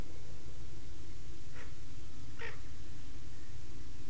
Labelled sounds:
Tufted Duck (Aythya fuligula)
- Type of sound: flight call, nocturnal flight call
- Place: Great Britain (near Hunmanby), North Yorkshire, England, United Kingdom
- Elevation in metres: 60
- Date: 2022-05-02 04:14